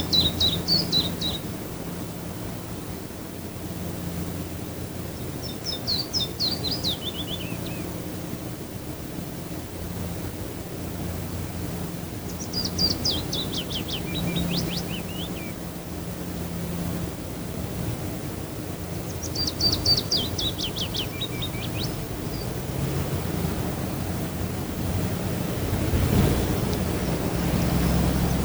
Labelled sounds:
Willow Warbler (Phylloscopus trochilus)